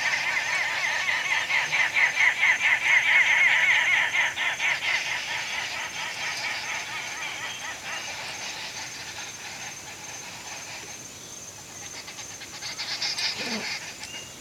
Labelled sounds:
Arrow-marked Babbler (Turdoides jardineii)
- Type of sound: call